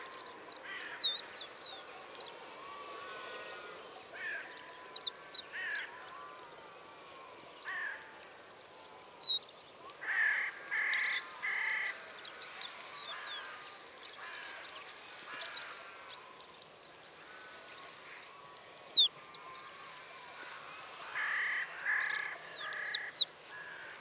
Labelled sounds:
Crested Lark (Galerida cristata)
- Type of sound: call, flight call, song
- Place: Mas Chauvet / ISTRES, France
- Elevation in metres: 30
- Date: 2021-11-21 10:00